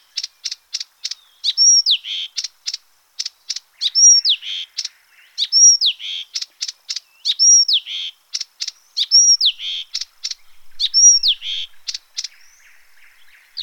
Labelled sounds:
Blyth's Reed Warbler (Acrocephalus dumetorum)